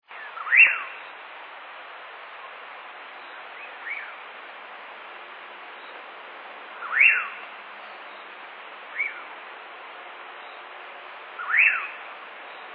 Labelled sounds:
Pauraque (Nyctidromus albicollis)
- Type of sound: song
- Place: Finca Ecoturística San Javier, vereda Chucuni, Ibagué, Tolima, Colombia
- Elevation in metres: 700
- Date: 2021-07-15 21:30